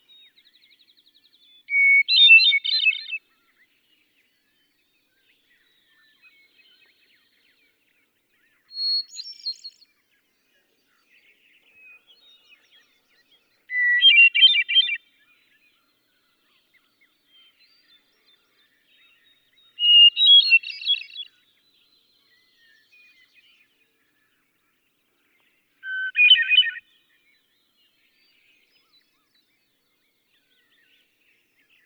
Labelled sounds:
Hermit Thrush (Catharus guttatus)
- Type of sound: song